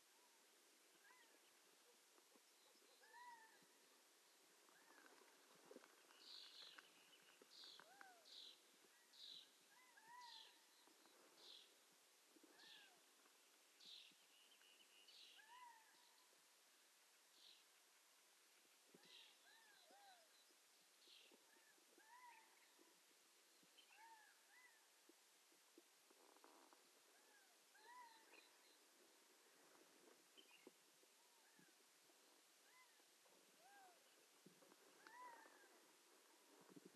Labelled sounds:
Ash-throated Flycatcher (Myiarchus cinerascens)